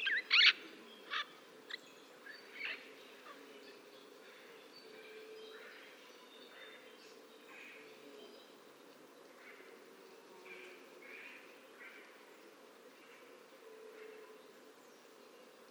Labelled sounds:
Lilac-crowned Amazon (Amazona finschi)
- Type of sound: call